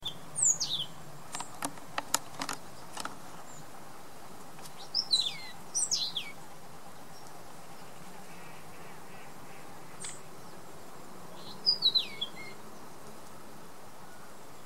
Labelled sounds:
European Robin (Erithacus rubecula)
- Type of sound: song
- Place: Parempuyre, Gironde, Nouvelle-Aquitaine, France
- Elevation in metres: 0
- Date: 2015-11-01 17:30
- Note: Small lake bordered by alders and brambles where the bird sang but did not show It seems to be a very unusual European Robin